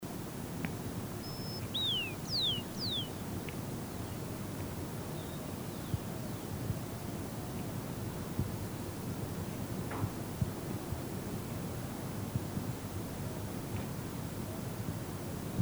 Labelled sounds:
Rufous-collared Sparrow (Zonotrichia capensis)
- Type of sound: call, song
- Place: Peru Cusco: 5.5 km NNW Urubamba, Peru
- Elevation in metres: 3400
- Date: 1987-03-23